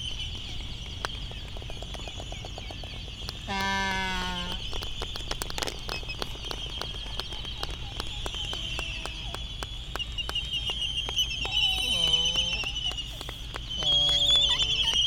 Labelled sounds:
Laysan Albatross (Phoebastria immutabilis)